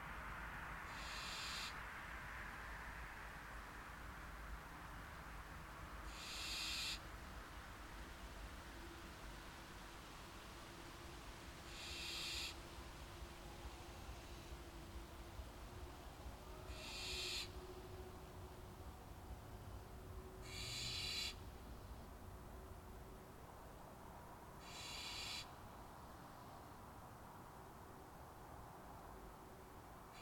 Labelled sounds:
Western Barn Owl (Tyto alba)